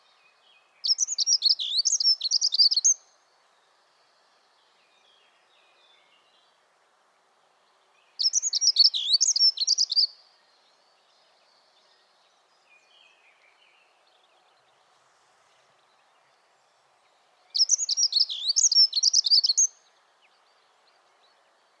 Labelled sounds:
Dunnock (Prunella modularis)
- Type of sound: song
- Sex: male
- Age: adult
- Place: Corrombles, Côte-d'Or, Bourgogne-Franche-Comté, France
- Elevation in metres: 260
- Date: 2023-03-21 07:45
- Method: in the hand